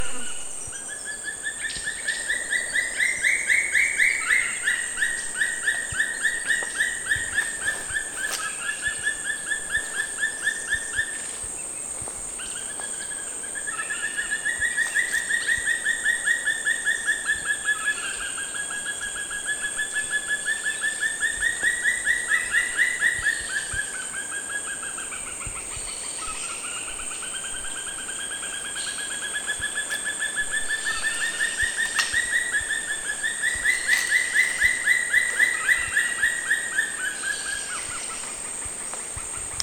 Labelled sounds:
Buff-throated Woodcreeper (Xiphorhynchus guttatus)
- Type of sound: song
- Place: Surama Ecolodge, Guyana
- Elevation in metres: 130
- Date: 2015-01-31 16:00